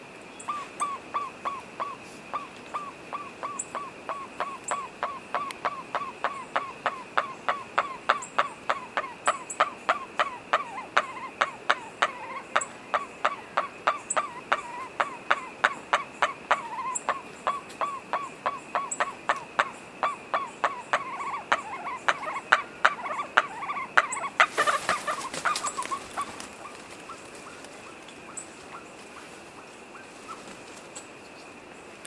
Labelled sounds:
Andean Guan (Penelope montagnii)
- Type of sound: call
- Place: La Mucuy, Merida, Venezuela
- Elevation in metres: 2000
- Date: 2000-01-15 00:00